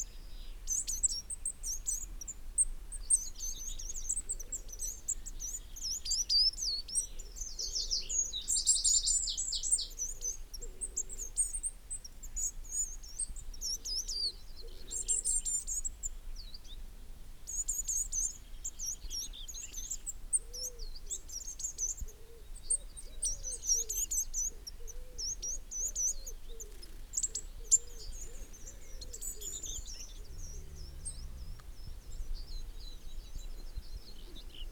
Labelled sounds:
Coal Tit (Periparus ater)
- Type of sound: call